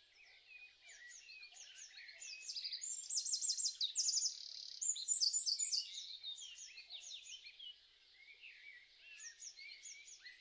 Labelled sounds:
Common Blackbird (Turdus merula)